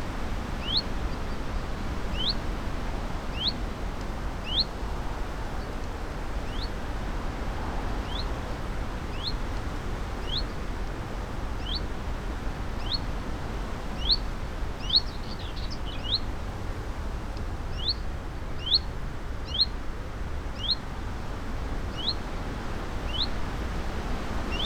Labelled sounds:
Common Chiffchaff (Phylloscopus collybita)